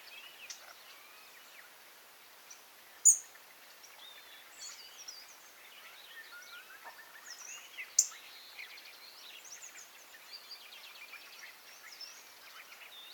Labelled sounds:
European Robin (Erithacus rubecula)